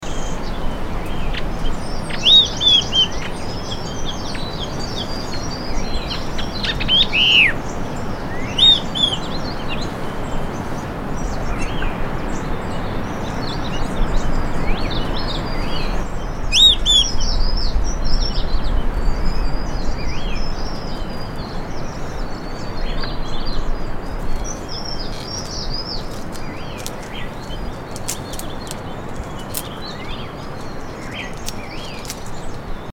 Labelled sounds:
Brown Parrotbill (Cholornis unicolor)
- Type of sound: call
- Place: Eaglenest Wildlife Sanctuary, Arunachal Pradesh, India
- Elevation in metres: 2800
- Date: 2012-04-22 06:30
- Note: Natural song and calls whilst feeding. You can hear the birds tearing apart bamboo towards the end of the cut